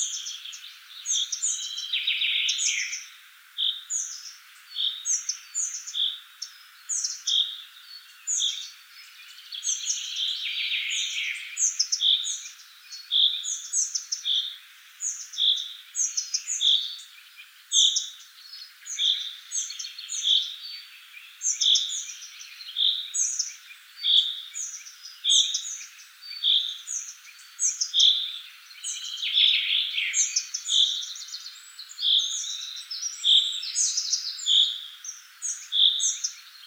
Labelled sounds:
Spotted Flycatcher (Muscicapa striata)